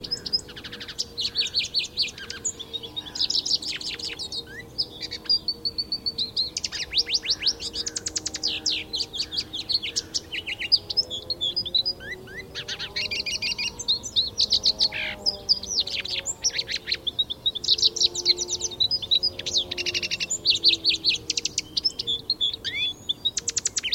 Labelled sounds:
Lawrence's Goldfinch (Spinus lawrencei)
- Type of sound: song
- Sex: male
- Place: Castaic Lagoon park, Los Angeles County, California, United States
- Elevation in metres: 360
- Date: 2016-05-07 08:03
- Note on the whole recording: Recorded in a suburban park while the bird was in a non-native pine. Equipment: Sony PCM-M10, Sennheiser ME62, and a Telinga 22 inch dish. Modifications to the file: none